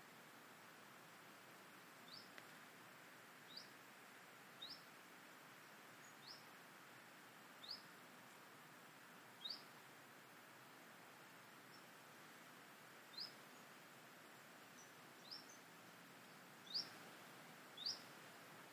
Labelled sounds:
Common Chiffchaff (Phylloscopus collybita)